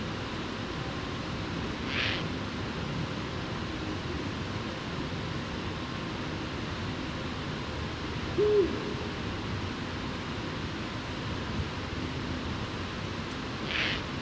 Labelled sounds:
Eurasian Eagle-Owl (Bubo bubo)